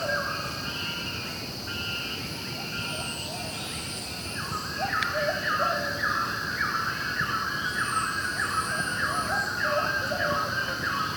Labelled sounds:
Rufous-breasted Wood Quail (Odontophorus speciosus)
- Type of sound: song
- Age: adult
- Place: Plataforma, San Martin, Peru
- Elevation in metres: 1600
- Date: 2013-06-27 09:30